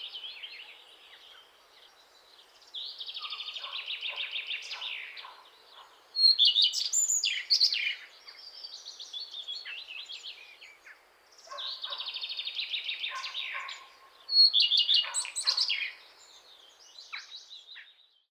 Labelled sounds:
Common Redstart (Phoenicurus phoenicurus)
- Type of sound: song